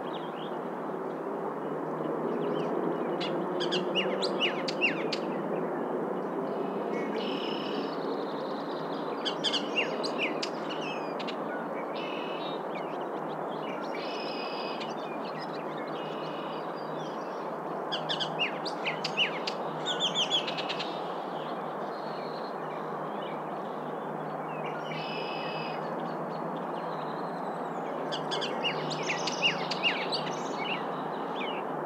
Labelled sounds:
Bullock's Oriole (Icterus bullockii)
- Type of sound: song